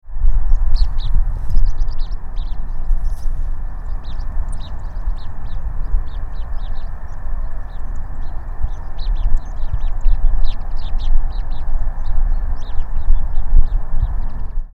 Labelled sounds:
Richard's Pipit (Anthus richardi)
- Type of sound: flight call
- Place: Mas Chauvet / ISTRES, France
- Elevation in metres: 30
- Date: 2011-12-03 15:17